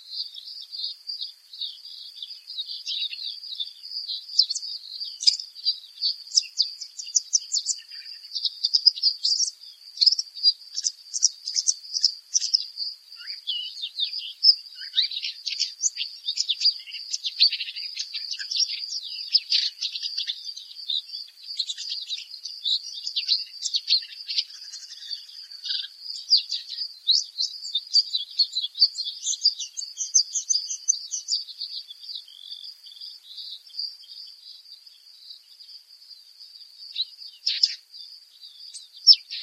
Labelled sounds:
Red-backed Shrike (Lanius collurio)
- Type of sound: song